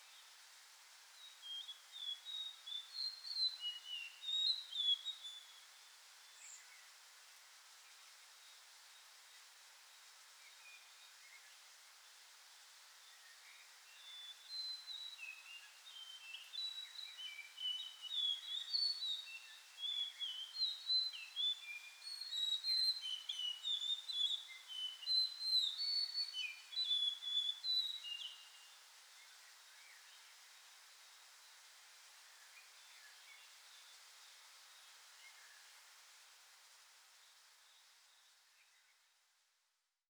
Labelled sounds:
Blue Whistling Thrush (Myophonus caeruleus)
- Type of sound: song